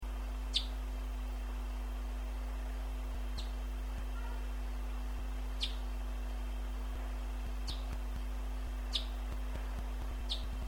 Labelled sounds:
Ruby-crowned Tanager (Tachyphonus coronatus)
- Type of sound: song
- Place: Brazil